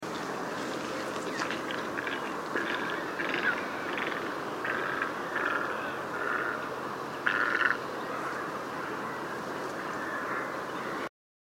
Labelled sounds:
Great Egret (Ardea alba)
- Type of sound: call
- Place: Lapeyrouse, Ain, Auvergne-Rhône-Alpes, France
- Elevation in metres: 280
- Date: 2020-01-11 09:00